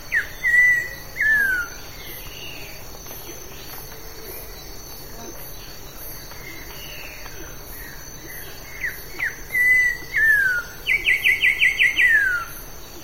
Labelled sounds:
Blue-grey Saltator (Saltator coerulescens)
- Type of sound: song